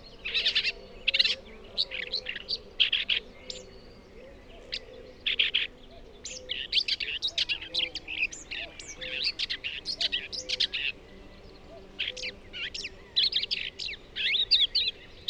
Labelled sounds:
Red-backed Shrike (Lanius collurio)
- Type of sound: song